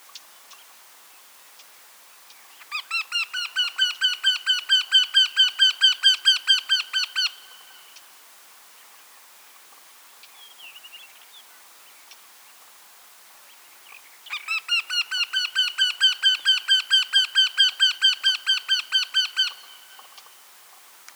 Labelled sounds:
Eurasian Wryneck (Jynx torquilla)
- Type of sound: song